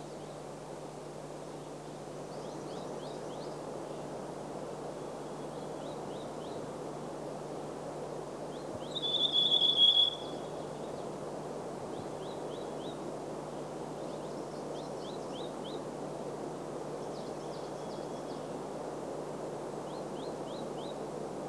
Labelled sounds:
Rufous Sibia (Heterophasia capistrata)
- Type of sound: song